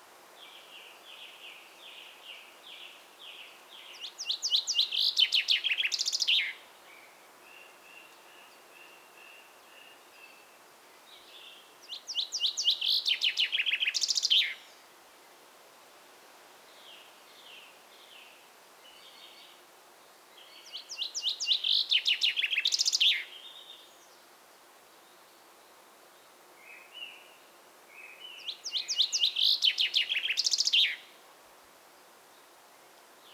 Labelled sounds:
Common Chaffinch (Fringilla coelebs)
- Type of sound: song